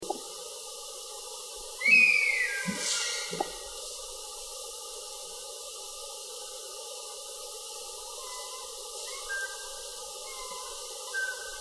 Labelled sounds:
Savanna Hawk (Buteogallus meridionalis)
- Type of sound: call, song
- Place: Água Clara, Mato Grosso do Sul, Brazil
- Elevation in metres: 320
- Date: 2013-01-30 07:00
- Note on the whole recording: FNJV 30061 - Casa da Floresta